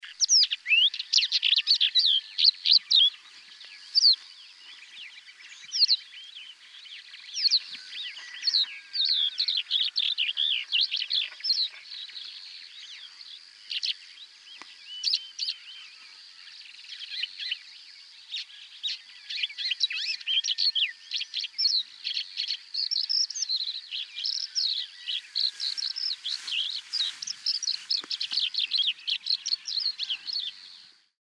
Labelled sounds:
Somali Short-toed Lark (Alaudala somalica)
- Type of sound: song
- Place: Liben plain, Ethiopia
- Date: 2015-12-13 8:00
- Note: During long display flight